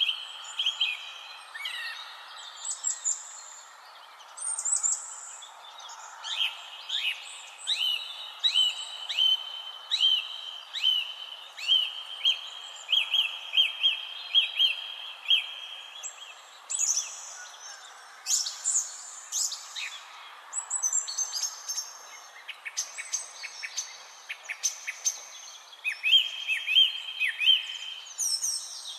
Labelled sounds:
Song Thrush (Turdus philomelos)
- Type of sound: song